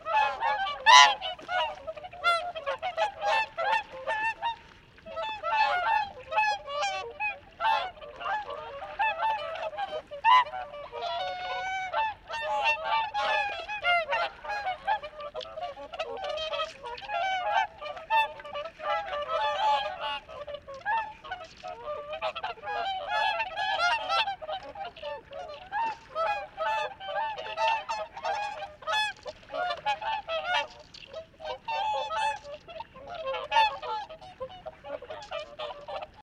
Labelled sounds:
Whooper Swan (Cygnus cygnus)
- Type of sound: call